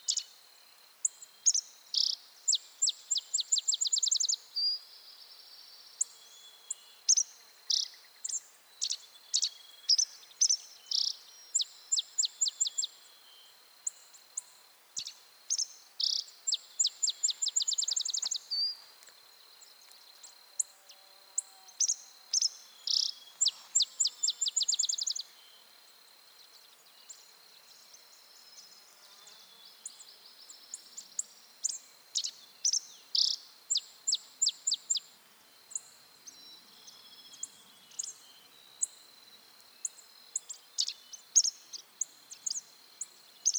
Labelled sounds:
Botteri's Sparrow (Peucaea botterii)
- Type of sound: song